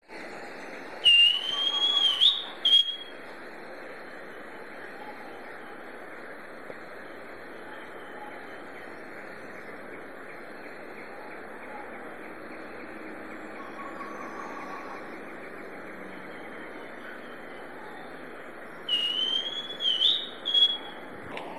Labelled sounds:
Northern Schiffornis (Schiffornis veraepacis)
- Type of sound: song
- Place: Fortuna Forest Reserve, Chiriquí, Panama
- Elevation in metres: 1400
- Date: 2009-03-20